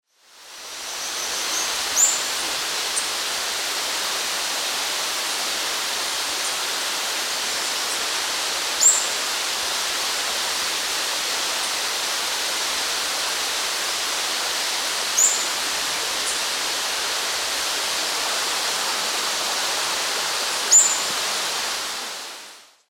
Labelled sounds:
Yellow-olive Flatbill (Tolmomyias sulphurescens)
- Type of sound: call
- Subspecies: peruvianus
- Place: Zamora-Chinchipe: Río Bombuscaro, Ecuador
- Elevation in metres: 1000